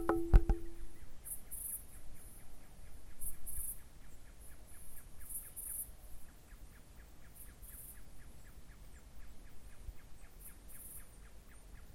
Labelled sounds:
Blackish Tapaculo (Scytalopus latrans)
- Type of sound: song
- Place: Santa Rosa de Osos, Antioquia, Colombia
- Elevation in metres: 2700
- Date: 2016-04-14 08:30
- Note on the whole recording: one individual hid on the ground at forest edge. Recording distance was 15 meters